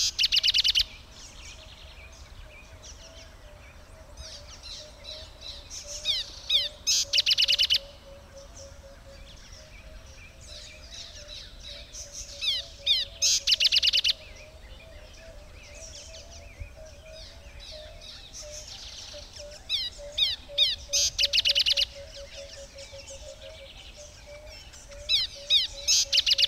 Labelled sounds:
Bubbling Cisticola (Cisticola bulliens)
- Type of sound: song